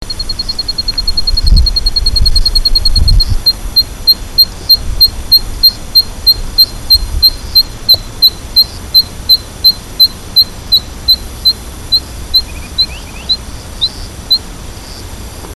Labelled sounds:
Dwarf Tinamou (Taoniscus nanus)
- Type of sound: song
- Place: Corrego Cristal, Cristalina, Goias, Brazil
- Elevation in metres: 890
- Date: 2008-12-07 07:15
- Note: Mata ciliar do corrego Cristal-Femea cantando